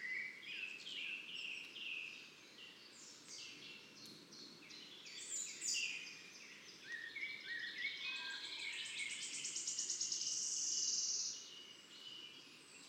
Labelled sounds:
Wood Warbler (Phylloscopus sibilatrix)
- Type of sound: song